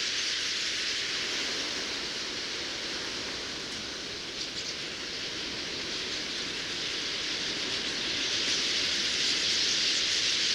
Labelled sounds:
Brambling (Fringilla montifringilla)
- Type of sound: call